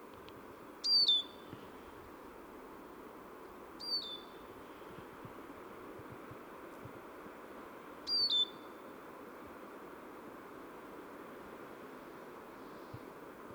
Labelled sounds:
Eurasian Siskin (Spinus spinus)
- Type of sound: call